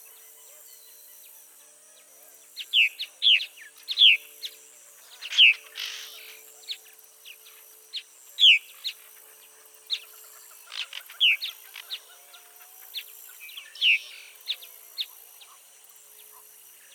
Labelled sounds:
Purple Martin (Progne subis)
- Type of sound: call